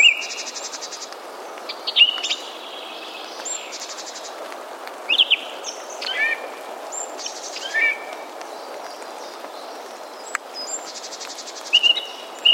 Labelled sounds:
Song Thrush (Turdus philomelos)
- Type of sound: song